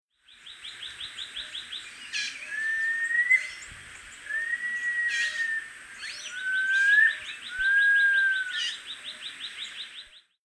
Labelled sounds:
Barred Puffbird (Nystalus radiatus)
- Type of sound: call
- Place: Mana Dulce, Cundinamarca, Colombia
- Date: 2010-01-04 13:30